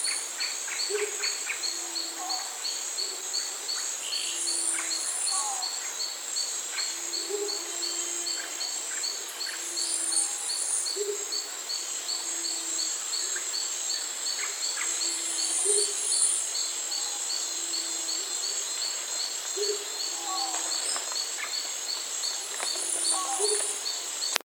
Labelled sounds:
Rufous Motmot (Baryphthengus martii)
- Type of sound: song